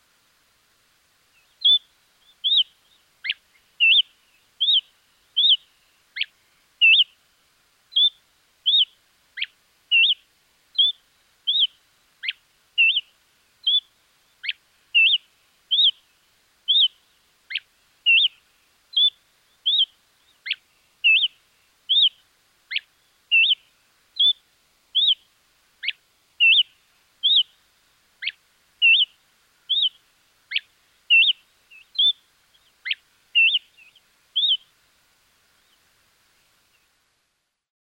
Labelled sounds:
Yellow-bridled Finch (Melanodera xanthogramma)
- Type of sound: song